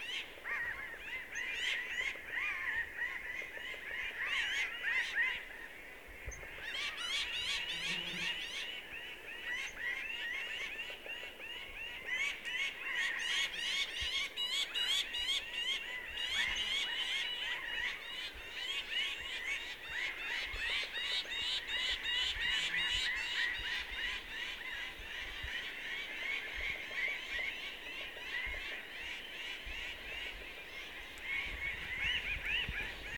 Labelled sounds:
Pinyon Jay (Gymnorhinus cyanocephalus)
- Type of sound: call